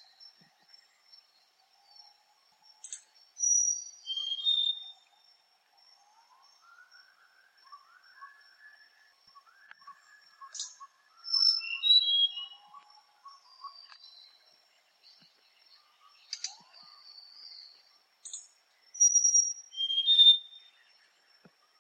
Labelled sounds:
Grey-chested Jungle Flycatcher (Cyornis umbratilis)
- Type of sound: song